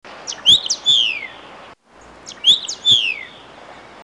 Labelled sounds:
Yellow-winged Blackbird (Agelasticus thilius)
- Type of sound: song
- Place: Huacarpay lake and wetlands - Cusco, Peru
- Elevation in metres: 3100
- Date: 2007-07-29 07:00